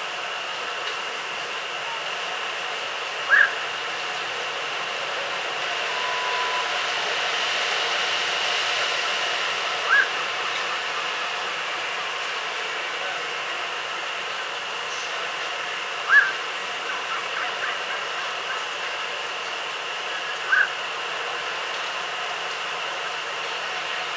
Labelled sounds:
Black-crowned Night Heron (Nycticorax nycticorax)
- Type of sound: nocturnal flight call